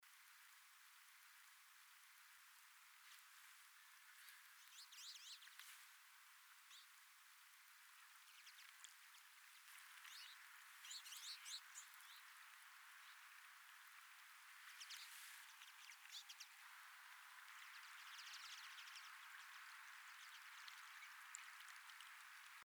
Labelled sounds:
Twite (Linaria flavirostris)
- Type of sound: call, flight call
- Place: Nijmegen, Nijmegen, Gelderland, Netherlands
- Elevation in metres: 10
- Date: 2016-12-15 09:00